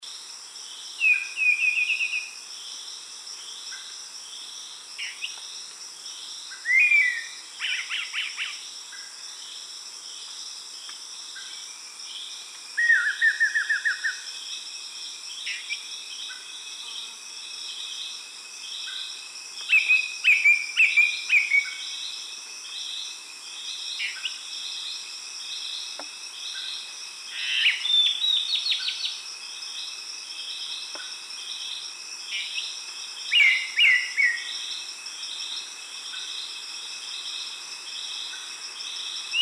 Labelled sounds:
Lawrence's Thrush (Turdus lawrencii)
- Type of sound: song
- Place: Reserva Extrativista Alto Juruá. Foz do Tejo, Brazil
- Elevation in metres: 220
- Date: 1999-09-28 12:05
- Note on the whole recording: Trail to Araras - terra firme forest - same bird as recorded in XC212140 and XC212143 - imitations, after playback, of: Black-capped Becard (Pachyramphus marginatus) 0:00 - Black Hawk-Eagle (Spizaetus tyrannus) (followed by real Brotogeris sp., probably not an imitation) 0:06. - Buff-throated Woodcreeper (Xiphorhyncus guttatus) 0:12 - Strong-billed Woodcreeper (Xiphocolaptes promeropirhynchus) 0:19 - unidentified 0:27 - Xiphorhyncus guttatus(?) 0:33 - Moustached Wren (Pheugopedius genibarbis) 0:39 - Rufous-tailed Flatbill (Ramphotrigon ruficauda) 0:45- Galbula sp. 0:50 - Moustached Wren (Pheugopedius genibarbis) 0:59 - Great Tinamou (Tinamus major) 01:04 - unidentified 01:11 - Celeus sp. (=UNID0299) 01:17 - Crypturellus sp. 01:23 - White-winged Becard (Pachyramphus polychopterus) 01:28 - unidentified 01:36 - unidentified 01:42 - Black Antbird (Cercomacroides serva) 01:48 - unidentified 01:53 - Slate-colored Grosbeak (Saltator grossus) 01:58 - unidentified - Cyclarhis gujanensis - Turdus sp. - Ramphotrigon fuscicauda - unidentified - Thryothorus genibarbis - Pygiptila stellaris - unidentified - unidentified - unidentified - Spizaetus tyrannus - Gymnopythis salvini - Xiphorhyncus guttatus - Xiphocolaptes promeropirhynchus - Thryothorus genibarbis - unidentified - unidentified - Thamnomanes sp. - Ramphotrigon ruficauda - Xiphorhyncus spixii - unidentified - unidentified - unidentified - Zimmerius gracilipes - Cyclarhis gujanensis - Piprites chloris (fragment)? - Hylophilus hypoxanthus. - Ramphotrigon ruficauda - Tinamus major / unidentified - Myrmeciza goeldii - Turdus sp. - Myiarchus ferox. - unidentified - unidentified - Spizaetus tyrannus - insect - Xiphorhyncus guttatus - unidentified - Pachyramphus polychopterus - Phlegopsis nigromaculata - Piprites chloris - unidentified / unidentified - unidentified - woodcreeper - Cercomacra serva - Thryothorus sp.- unidentifed - Xiphorhyncus guttatus (start of song) - unidentified - unidentified - unidentified - Euphonia sp. - unidentified - Spizaetus tyrannus - unidentified - Cacicus cela - Cyclarhis gujanensis - Ramphastos tucanus - Hylophilus hypoxanthus - unidentified - Ramphotrigon ruficauda - Tinamus major - Thryothorus sp. - unidentified - Turdus sp. An excerpt from this recording was uploaded some years ago as XC66684